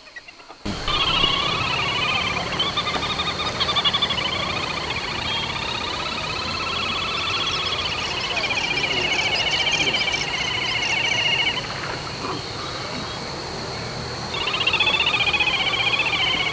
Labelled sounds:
Tricolored Grebe (Tachybaptus tricolor)
- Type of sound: call